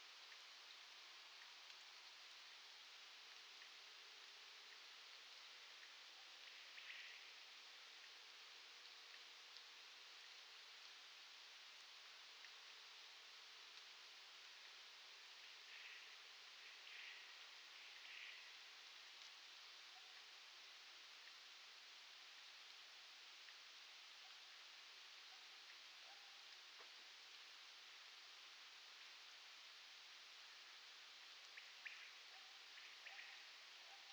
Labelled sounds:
Common Quail (Coturnix coturnix)
- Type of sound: nocturnal flight call